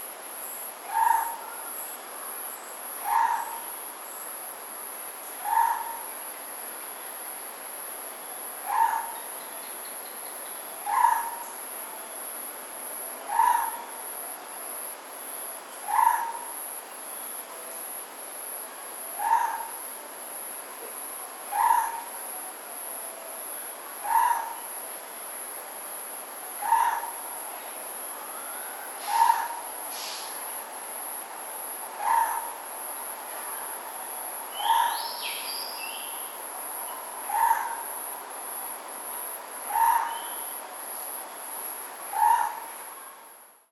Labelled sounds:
Lineated Barbet (Psilopogon lineatus)
- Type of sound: call